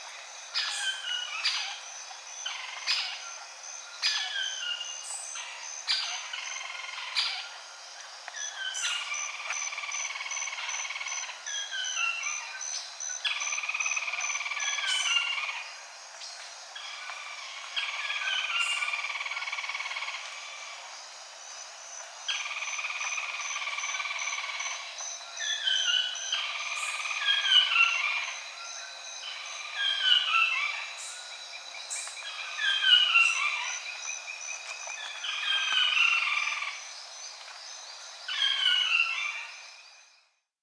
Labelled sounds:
Olive-backed Foliage-gleaner (Automolus infuscatus)
- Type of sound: song